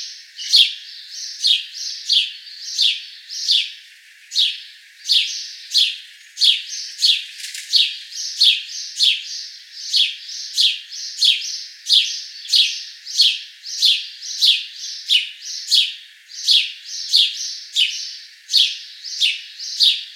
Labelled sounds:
House Sparrow (Passer domesticus)
- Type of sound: song